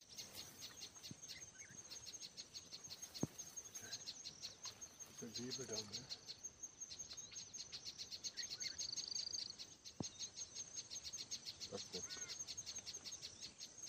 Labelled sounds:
Copper Sunbird (Cinnyris cupreus)
- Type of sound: call
- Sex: male
- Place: Minziro Forest Reserve, Missenyi, Kagera Region, Tanzania
- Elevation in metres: 1300
- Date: 2023-05-24 17:46